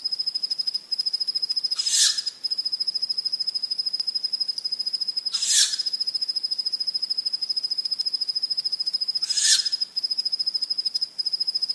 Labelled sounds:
Omani Owl (Strix butleri)
- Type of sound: call